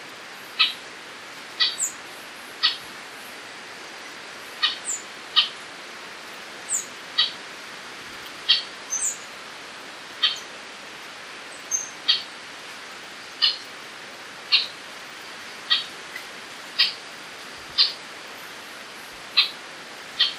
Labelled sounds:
Planalto Foliage-gleaner (Syndactyla dimidiata)
- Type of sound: song